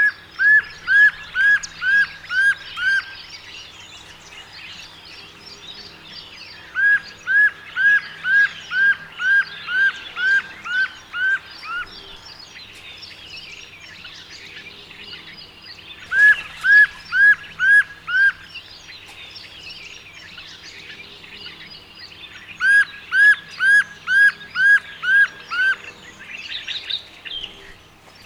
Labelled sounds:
Black Scimitarbill (Rhinopomastus aterrimus)
- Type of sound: song